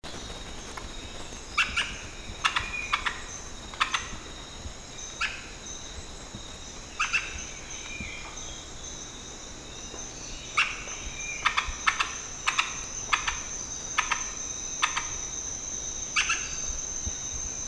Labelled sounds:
Green Oropendola (Psarocolius viridis)
- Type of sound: call
- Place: Trairão, Para, Brazil
- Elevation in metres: 110
- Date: 2013-09-20 10:30